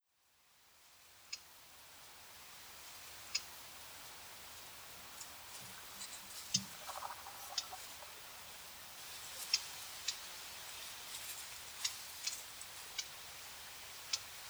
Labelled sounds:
Moustached Warbler (Acrocephalus melanopogon)
- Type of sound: call
- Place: Sentina Natural Regional Reserve, San Benedetto del Tronto, AP, Italy
- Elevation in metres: 0
- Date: 2017-10-20 17:30
- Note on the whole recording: Calling in a dense reed bed